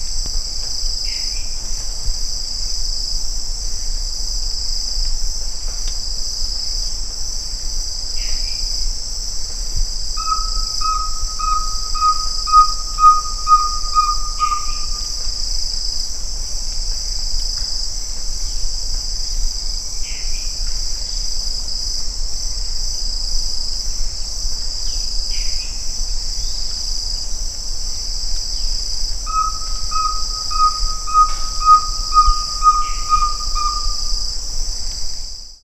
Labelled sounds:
Rusty-belted Tapaculo (Liosceles thoracicus)
- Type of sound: song